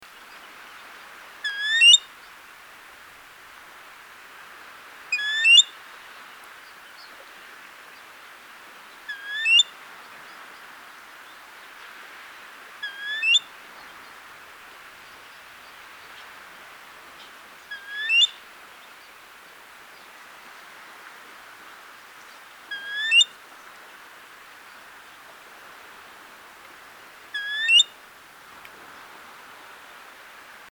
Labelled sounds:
Great Stone-curlew (Esacus recurvirostris)
- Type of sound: call
- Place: Modhva Beach, Gujarat, India
- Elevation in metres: 0
- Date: 2016-01-26 10:05